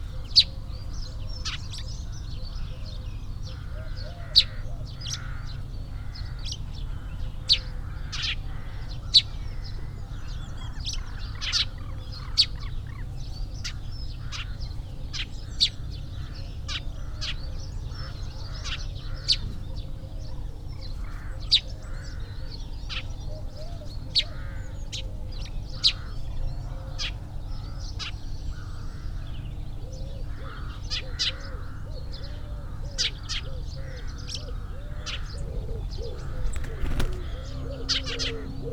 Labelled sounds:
Eurasian Tree Sparrow (Passer montanus)
- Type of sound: call